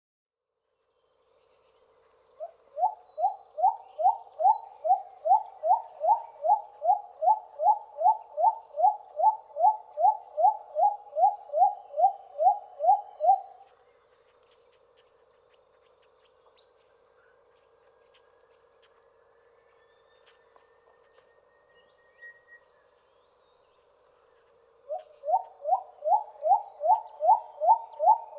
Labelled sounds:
Little Cuckoo-Dove (Macropygia ruficeps)
- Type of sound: song
- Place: Old road area. Fraser's Hill (Bukit Fraser), Pahang, Malaysia
- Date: 2014-05-25 17:30